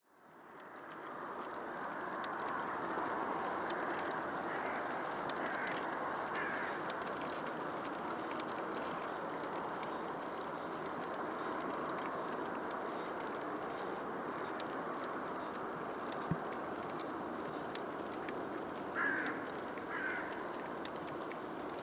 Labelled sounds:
Hooded Crow (Corvus cornix)
- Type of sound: call
- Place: Sandemar, Sweden
- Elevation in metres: 10
- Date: 2021-01-24 11:00
- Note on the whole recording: Bird calling as ice forms on surface of Baltic Sea